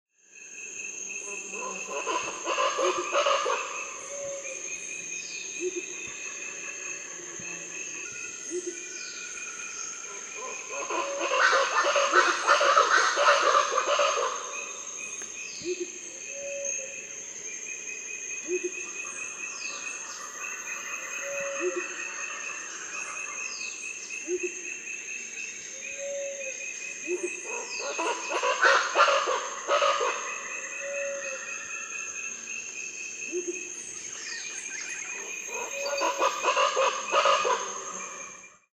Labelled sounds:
Little Chachalaca (Ortalis motmot)
- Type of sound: song
- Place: Mozeskreek area, W Suriname, Suriname
- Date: 2014-03-13 06:00